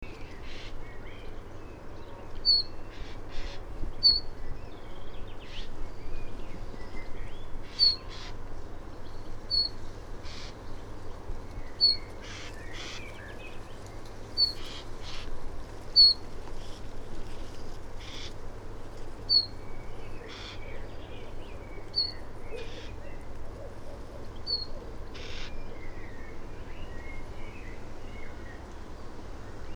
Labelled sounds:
Mountain Chiffchaff (Phylloscopus sindianus)
- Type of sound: call
- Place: Tsdo, Mtskheta-Mtianeti, Georgia
- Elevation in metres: 1700
- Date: 2009-05-27 10:00